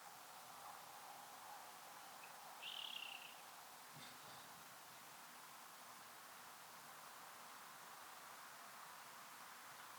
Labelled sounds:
Water Rail (Rallus aquaticus)
- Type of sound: flight call
- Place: Uden - Zuid, Netherlands
- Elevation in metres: 10
- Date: 2018-04-06 00:02